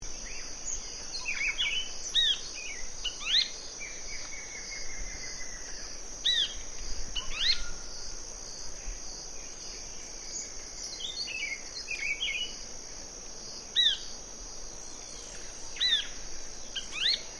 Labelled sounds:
Plain-crowned Spinetail (Synallaxis gujanensis)
- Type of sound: song
- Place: Manu Learning Center, Madre de Dios, Peru
- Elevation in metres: 500
- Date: 2011-06-03 06:16